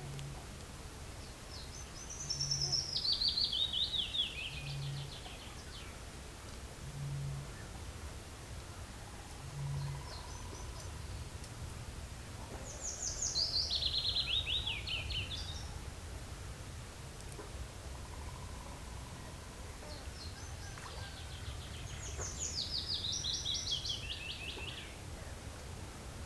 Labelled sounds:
Willow Warbler (Phylloscopus trochilus)
- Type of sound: song